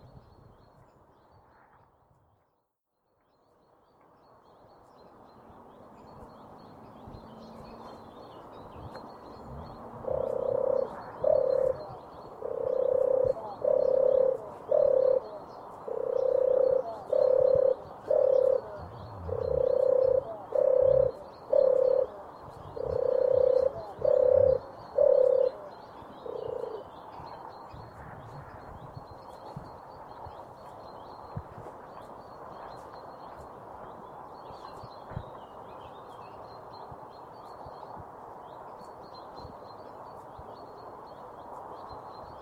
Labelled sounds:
European Turtle Dove (Streptopelia turtur)
- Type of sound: song